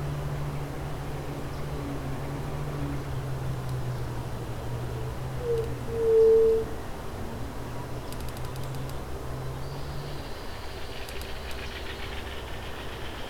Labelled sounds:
White-tipped Dove (Leptotila verreauxi)
- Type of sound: song